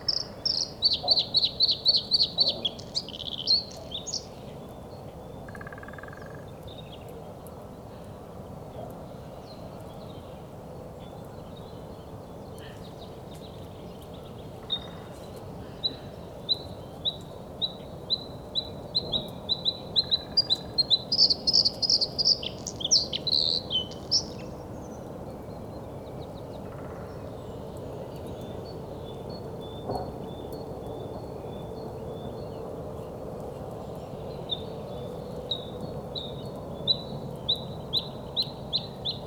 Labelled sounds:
Bluethroat (Luscinia svecica)
- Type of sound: song